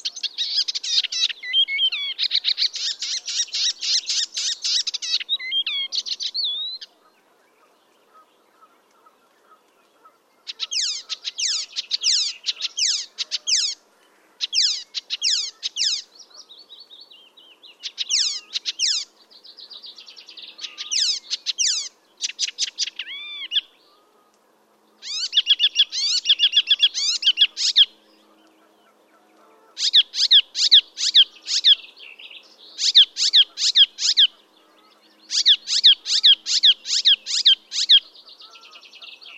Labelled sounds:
Icterine Warbler (Hippolais icterina)
- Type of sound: song